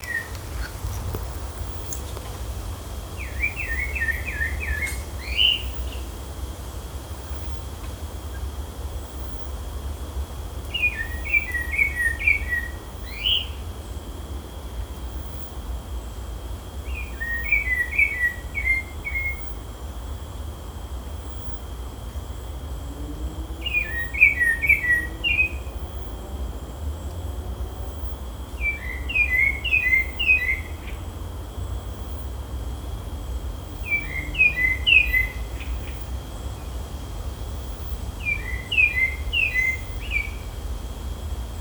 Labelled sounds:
Pale-breasted Thrush (Turdus leucomelas)
- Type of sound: song
- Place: RVS Mata do Buraquinho, João Pessoa, Paraíba, Brazil
- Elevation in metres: 20
- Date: 2017-11-29 16:28
- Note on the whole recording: Tree tops. Singing at sunset